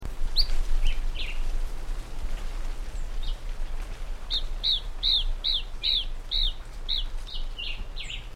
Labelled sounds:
La Sagra's Flycatcher (Myiarchus sagrae)
- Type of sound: call
- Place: Andros, Bahamas
- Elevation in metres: 0
- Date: 2010-04-24